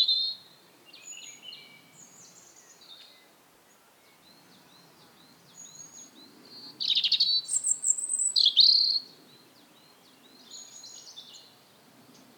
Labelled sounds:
European Robin (Erithacus rubecula)
- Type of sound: song